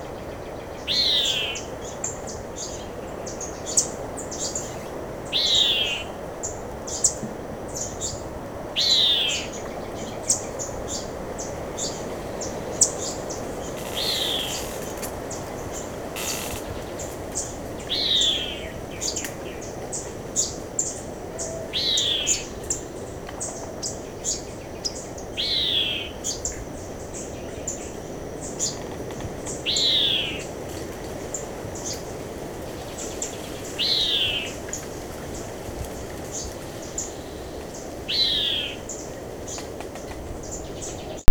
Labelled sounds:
Mangrove Vireo (Vireo pallens)
- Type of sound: song
- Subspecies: semiflavus
- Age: adult
- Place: Localidad Sendero Manglar al Este de Sisal, Mexico
- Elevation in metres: 0
- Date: 2024-01-21 09:30